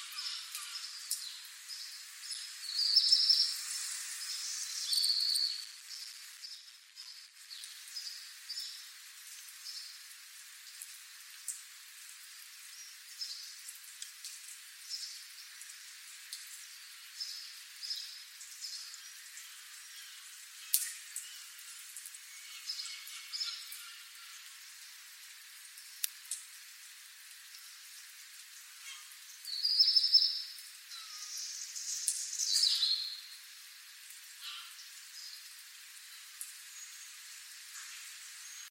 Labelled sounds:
Black Redstart (Phoenicurus ochruros)
- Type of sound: song